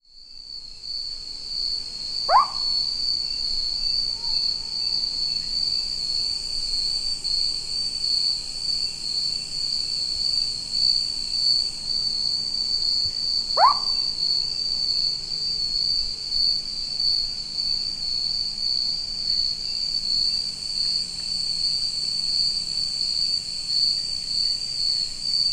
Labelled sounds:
Sunda Scops Owl (Otus lempiji)
- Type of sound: song
- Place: Brumas estate, Sabah, Borneo, Malaysia
- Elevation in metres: 100